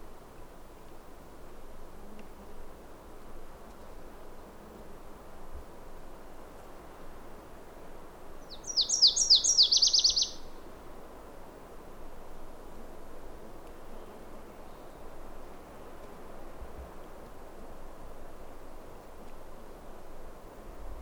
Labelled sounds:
Nashville Warbler (Leiothlypis ruficapilla)
- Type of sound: song